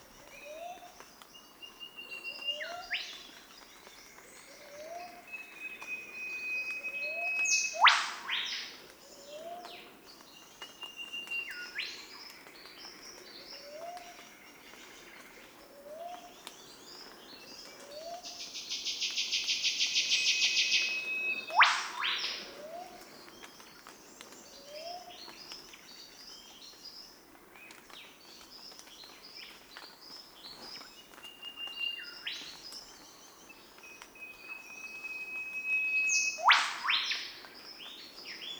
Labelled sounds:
Rufous Scrubbird (Atrichornis rufescens)
- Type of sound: song